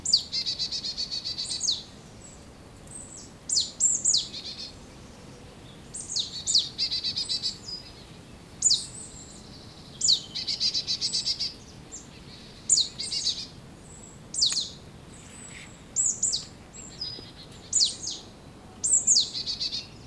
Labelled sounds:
Marsh Tit (Poecile palustris)
- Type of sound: call
- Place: Berlin, Berlin, Germany
- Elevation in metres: 40
- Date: 2018-06-01 08:37